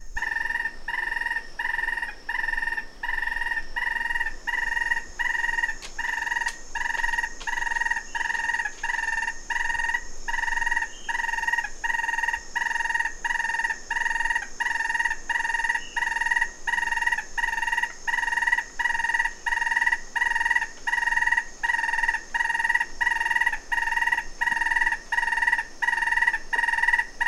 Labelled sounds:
Tatama Tapaculo (Scytalopus alvarezlopezi)
- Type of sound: song
- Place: Montezuma Peak Road, Pueblo Rico, Risaralda, W Andes - Tatama National Park, Colombia
- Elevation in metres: 1700